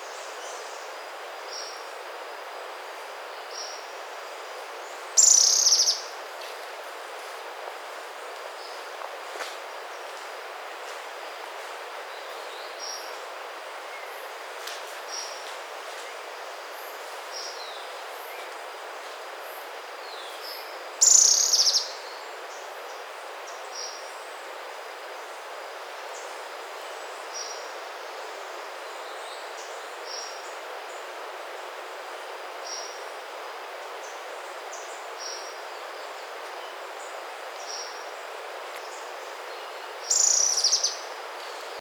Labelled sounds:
Ecuadorian Tyrannulet (Phylloscartes gualaquizae)
- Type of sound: song